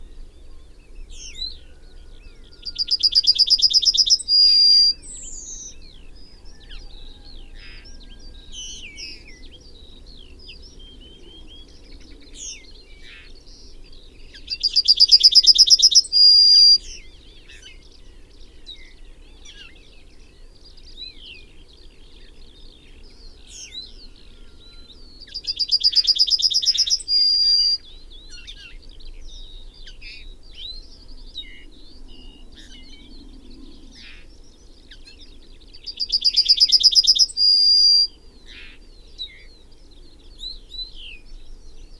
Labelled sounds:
Yellowhammer (Emberiza citrinella)
- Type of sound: song
- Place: Ryedale District (near Helperthorpe), North Yorkshire, England, United Kingdom
- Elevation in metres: 80
- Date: 2011-05-26 06:30